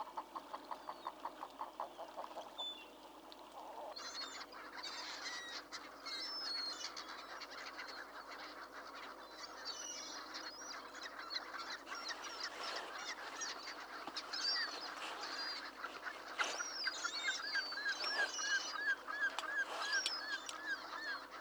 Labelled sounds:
Glaucous Gull (Larus hyperboreus)